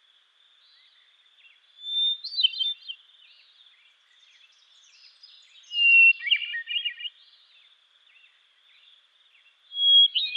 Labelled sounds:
Hermit Thrush (Catharus guttatus)